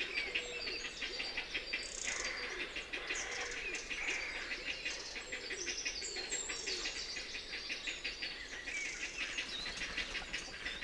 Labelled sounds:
Grey Heron (Ardea cinerea)